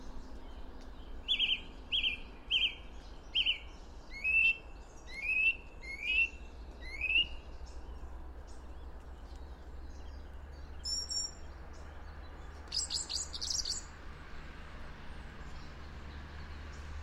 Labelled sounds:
Song Thrush (Turdus philomelos)
- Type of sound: song
- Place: Les Arcades, Nort-sur-Erdre, Loire-Atlantique, Pays de la Loire, France
- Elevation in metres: 20
- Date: 2016-01-08 10:00
- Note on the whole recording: wildtronics, with mimicry of: sturnus vulgaris, turdus merula, sitta europea, turdus viscivorus, erithacus rubecula